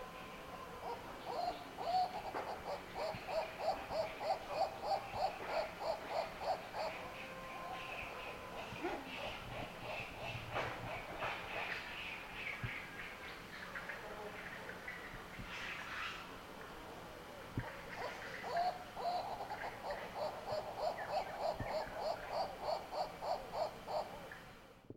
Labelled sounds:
White-cheeked Turaco (Menelikornis leucotis)
- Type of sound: call